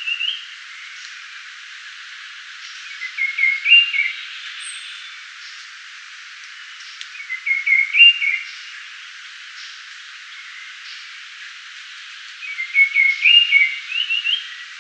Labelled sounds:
Dapple-throat (Arcanator orostruthus)
- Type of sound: song